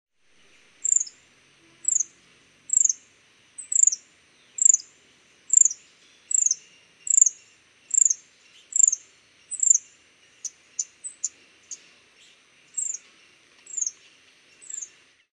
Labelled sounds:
Pale-billed Flowerpecker (Dicaeum erythrorhynchos)
- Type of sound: song
- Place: Kitulgala village area, Sri Lanka
- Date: 2016-03-23 6:30